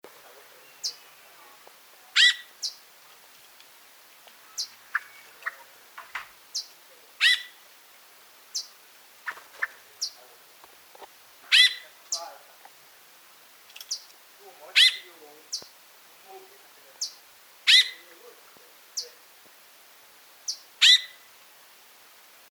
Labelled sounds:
Austral Thrush (Turdus falcklandii)
- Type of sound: alarm call, call
- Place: Estacion Biologica Juan Mazar Barnett, Lago Buenos Aires, Santa Cruz, Argentina
- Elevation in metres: 700
- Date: 2018-02-13 08:30
- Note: Apparent alarm call at my presence, about 15ft away